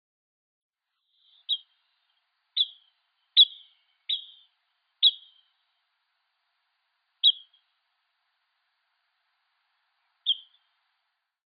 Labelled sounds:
Parrot Crossbill (Loxia pytyopsittacus)
- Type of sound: flight call
- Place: Norrtälje, Stockholms län, Sweden
- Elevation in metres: 40
- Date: 2016-10-17 07:45
- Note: Same bird as 367611